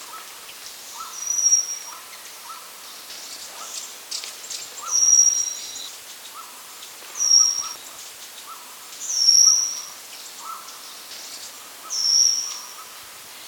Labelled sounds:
Blue Whistling Thrush (Myophonus caeruleus)
- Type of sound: call
- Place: Doi Inthanon National Park, KM 37.5, Thailand
- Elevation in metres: 1700
- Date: 1986-01-28 10:00